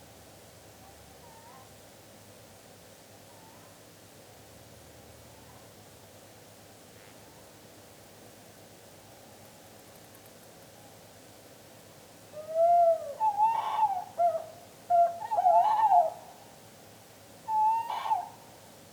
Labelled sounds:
Tawny Owl (Strix aluco)